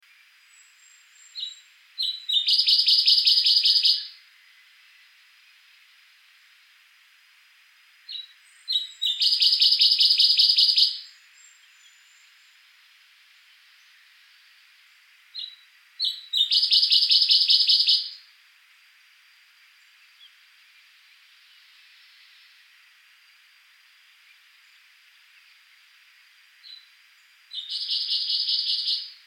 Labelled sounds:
Barratt's Warbler (Bradypterus barratti)
- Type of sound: song
- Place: Woodbush Forest Reserve, Mopani, Limpopo, South Africa
- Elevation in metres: 1400
- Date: 2019-01-05 06:14